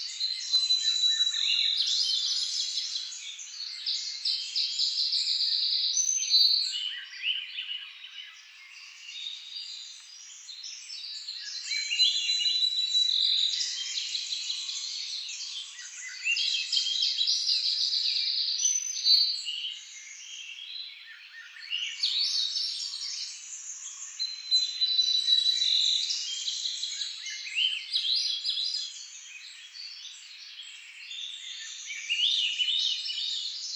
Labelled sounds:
Swainson's Thrush (Catharus ustulatus)
- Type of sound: song